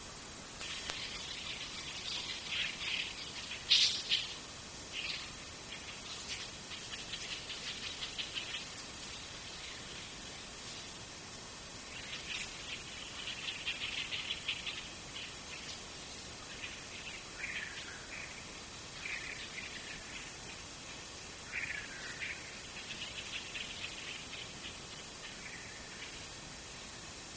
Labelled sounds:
Ochraceous Bulbul (Alophoixus ochraceus)
- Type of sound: call
- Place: (Phnom Aoral) ឃុំ ត្រពាំងជោ, ស្រុកឱរ៉ាល់, ខេត្តកំពង់ស្ពឺ, Cambodia
- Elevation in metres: 1700
- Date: 2015-02-16 08:30